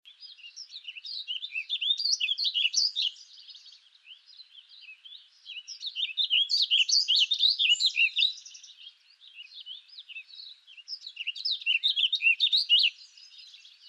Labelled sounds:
Warbling Vireo (Vireo gilvus)
- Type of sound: song
- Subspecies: brewsteri
- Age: adult
- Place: Kingston Canyon, Toiyabe Range, Nevada, United States
- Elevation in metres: 2100
- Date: 2018-06-07 05:19
- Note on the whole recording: one of several counter-singing (one of which was XC575830) strongly from 4 m riparian, this 'no 2' recorded today